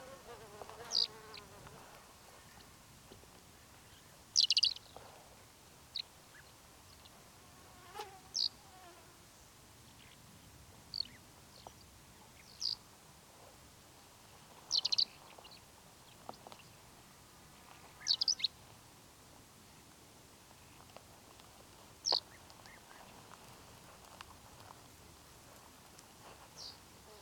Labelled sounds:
Mediterranean Short-toed Lark (Alaudala rufescens)
- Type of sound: flight call
- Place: Bardenas Reales, Navarra, Navarra, Spain
- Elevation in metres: 360
- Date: 2022-07-03 12:00